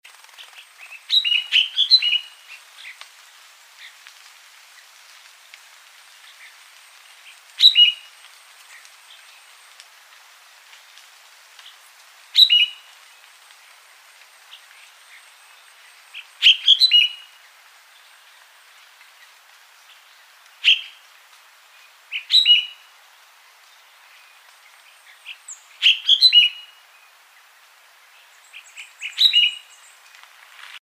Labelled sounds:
Chestnut Bulbul (Hemixos castanonotus)
- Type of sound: song?
- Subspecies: castanonotus
- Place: Tam Dao National Park, Vietnam
- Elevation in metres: 1100
- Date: 2010-03-22